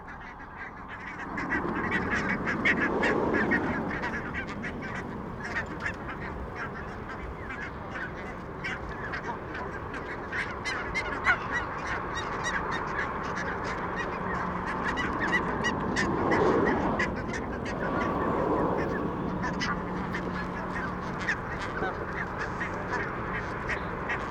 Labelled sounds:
Barnacle Goose (Branta leucopsis)
- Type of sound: flight call
- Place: Getteröns Naturcenter, Varberg Halland, Sweden
- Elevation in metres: 0
- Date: 2023-09-06 18:00